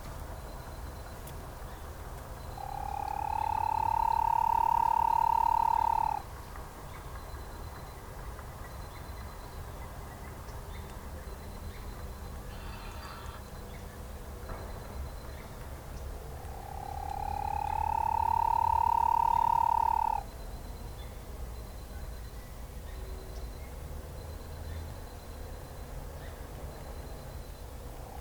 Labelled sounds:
White-breasted Tapaculo (Eleoscytalopus indigoticus)
- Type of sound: song